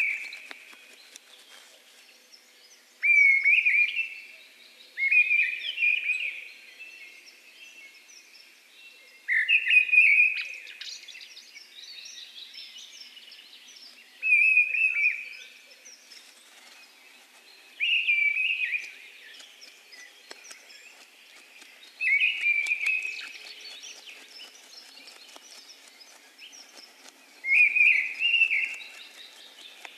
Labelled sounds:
Mistle Thrush (Turdus viscivorus)
- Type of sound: song